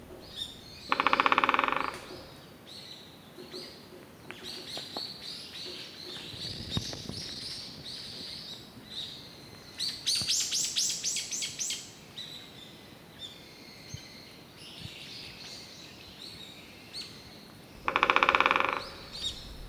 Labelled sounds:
White-backed Woodpecker (Dendrocopos leucotos)